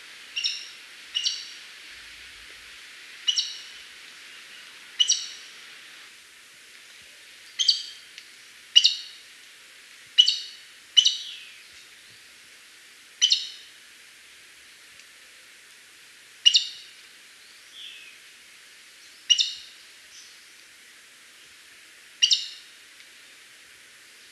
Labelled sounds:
Black-necked Aracari (Pteroglossus aracari)
- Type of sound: call